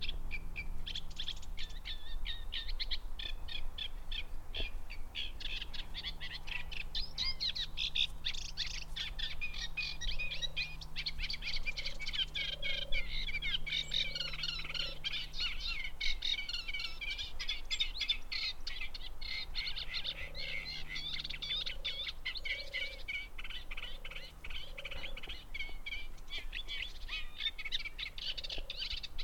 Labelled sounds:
Eurasian Reed Warbler (Acrocephalus scirpaceus)
- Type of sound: song
- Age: adult
- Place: Arrondissement de Rochefort (near Saint-Denis-d'Oléron), Charente-Maritime, Nouvelle-Aquitaine, France
- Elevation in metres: 0
- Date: 2022-07-01 09:00